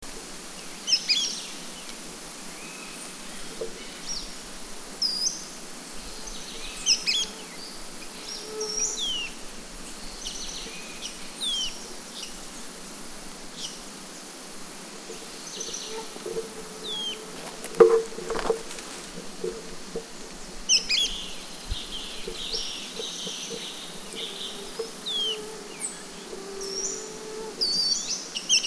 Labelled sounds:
Sooty-fronted Spinetail (Synallaxis frontalis)
- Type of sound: call, song
- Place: Porto Seguro, Bahia, Brazil
- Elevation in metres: 80
- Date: 2015-08-26 07:00